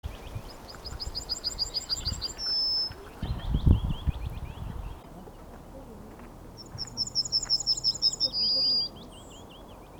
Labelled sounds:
Yellowhammer (Emberiza citrinella)